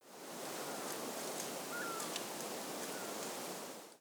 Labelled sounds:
Great Spotted Cuckoo (Clamator glandarius)
- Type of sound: nocturnal flight call
- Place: Sainte-Colombe-sur-Guette, Aude, Occitanie, France
- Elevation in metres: 1300
- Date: 2021-02-20 23:35
- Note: Identified by Robert Ekman. High-pass filtered (1000Hz, 6dB). d100 + em272 clippy stereo